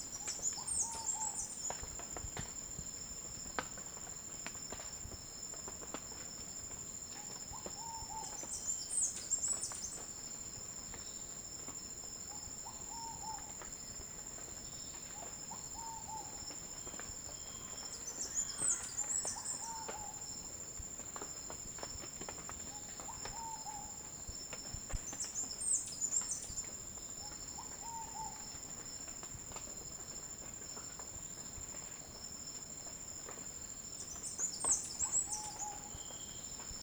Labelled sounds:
Orange-billed Sparrow (Arremon aurantiirostris)
- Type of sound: song